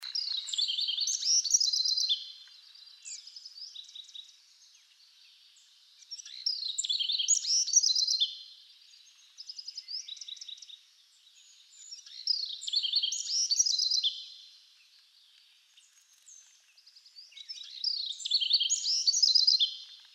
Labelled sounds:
House Wren (Troglodytes aedon)
- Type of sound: song
- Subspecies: cahooni
- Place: Mesa El Campanero, Yécora, Sonora, Mexico
- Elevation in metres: 2100
- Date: 2018-07-28 06:35
- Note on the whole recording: individual no 2 (1st of 2 of it, the other is XC451426) of four recorded on this date; singing from saplings then from 7-10m up in pines and oaks